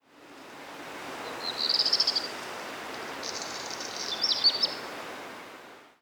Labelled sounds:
Black Redstart (Phoenicurus ochruros)
- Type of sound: song
- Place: Iles du Frioul, Marseille, Bouches-du-Rhône, Provence-Alpes-Côte d'Azur, France
- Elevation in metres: 5
- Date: 2015-10-03 11:00